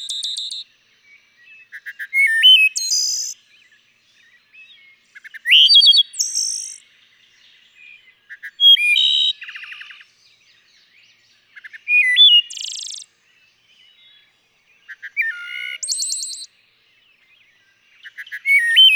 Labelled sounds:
Wood Thrush (Hylocichla mustelina)
- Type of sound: dawn song